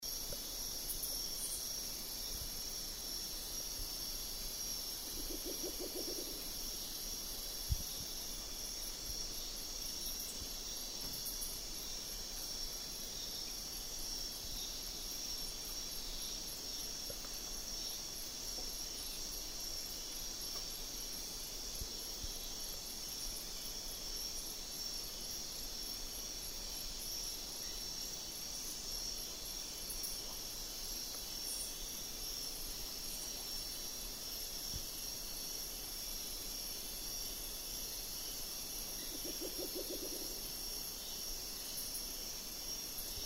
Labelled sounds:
Band-bellied Owl (Pulsatrix melanota)
- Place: Dantayacu.Mocoa. Putumayo, Colombia
- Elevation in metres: 1050
- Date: 2010-03-24 19:30